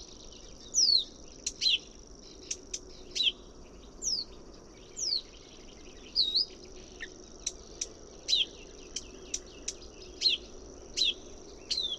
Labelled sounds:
Marsh Warbler (Acrocephalus palustris)